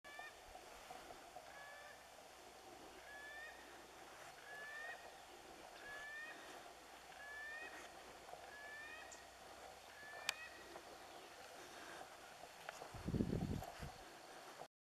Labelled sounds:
Black-billed Mountain Toucan (Andigena nigrirostris)
- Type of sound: call
- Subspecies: spilorhynchus
- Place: Murillo, Tolima, Colombia
- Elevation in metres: 2800
- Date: 2014-01-29 17:00